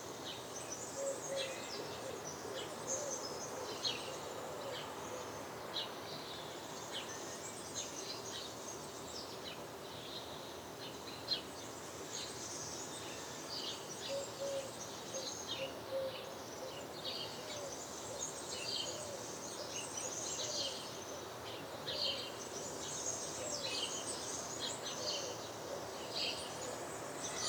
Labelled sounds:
European Serin (Serinus serinus)
- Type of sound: song